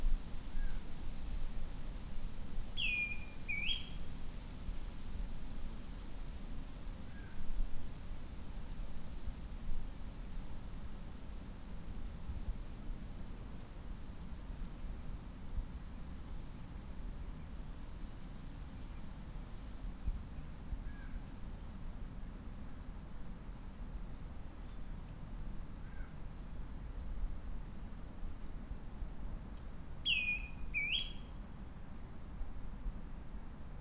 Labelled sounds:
Greenish Schiffornis (Schiffornis virescens)
- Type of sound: song
- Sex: male
- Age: adult
- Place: UCAD (near Florianópolis), Florianópolis, Santa Catarina, Brazil
- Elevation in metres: 70
- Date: 2023-10-11 16:05